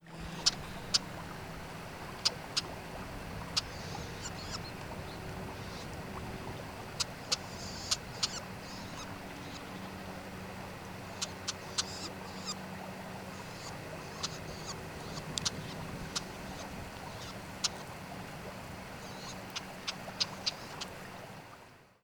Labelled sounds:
Red-backed Shrike (Lanius collurio)
- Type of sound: alarm call
- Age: juvenile
- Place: Esplantas, Haute-Loire, Auvergne, France
- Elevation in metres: 1000
- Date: 2015-07-30 19:30
- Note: An adult alarms while its youngs keep on begging in the background